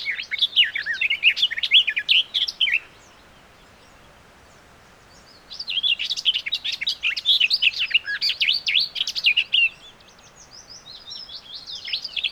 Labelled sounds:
Garden Warbler (Sylvia borin)